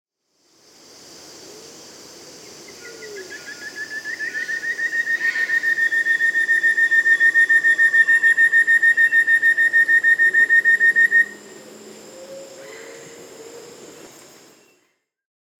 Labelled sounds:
Shining Flycatcher (Myiagra alecto)
- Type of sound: song
- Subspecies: alecto
- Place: Weda, Central Halmahera, North Maluku, Indonesia
- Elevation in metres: 80
- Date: 2019-09-01 10:00